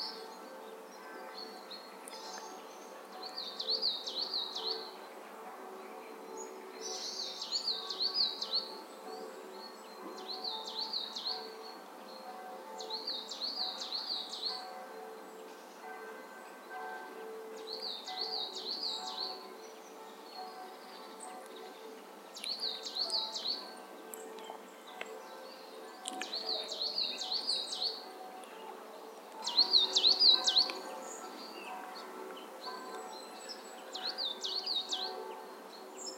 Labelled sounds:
Coal Tit (Periparus ater)
- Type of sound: song